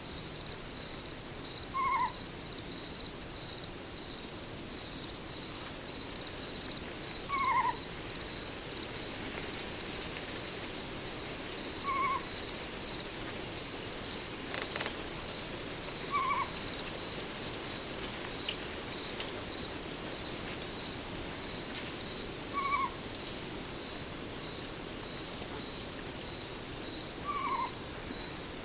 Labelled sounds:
Western Screech Owl (Megascops kennicottii)
- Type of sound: call